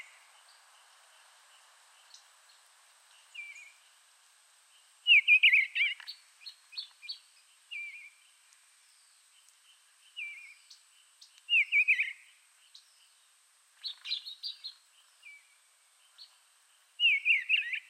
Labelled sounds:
Eastern Bluebird (Sialia sialis)